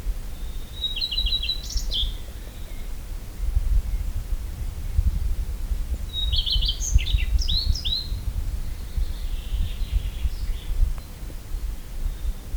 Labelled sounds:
Common Redstart (Phoenicurus phoenicurus)
- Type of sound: song